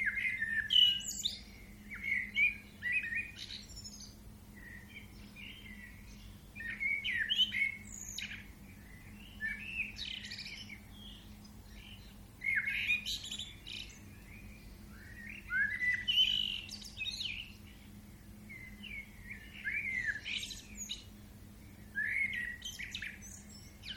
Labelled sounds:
Common Blackbird (Turdus merula)
- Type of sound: song